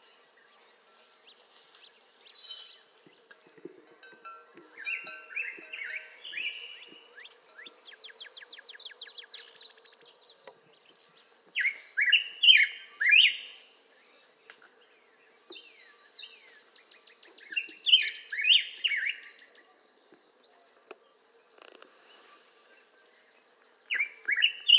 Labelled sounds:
Yellow Grosbeak (Pheucticus chrysopeplus)